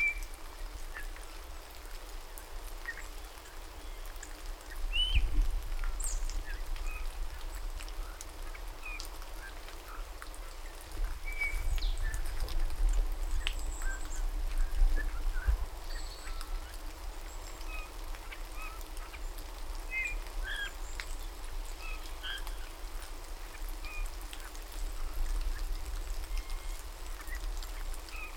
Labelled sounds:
Eurasian Bullfinch (Pyrrhula pyrrhula)
- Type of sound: song